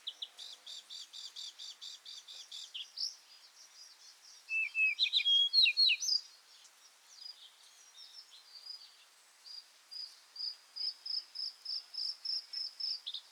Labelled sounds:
Bluethroat (Luscinia svecica)
- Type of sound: song